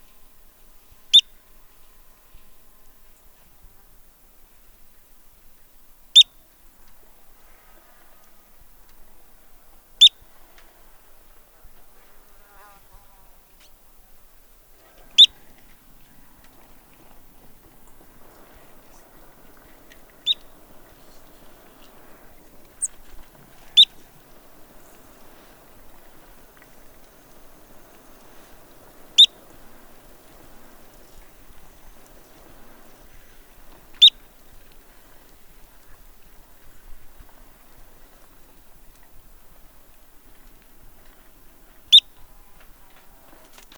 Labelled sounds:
D'Orbigny's Chat-Tyrant (Ochthoeca oenanthoides)
- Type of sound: call